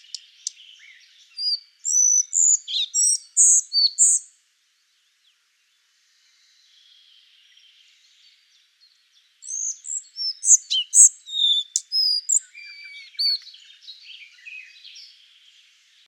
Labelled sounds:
Collared Flycatcher (Ficedula albicollis)
- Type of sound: song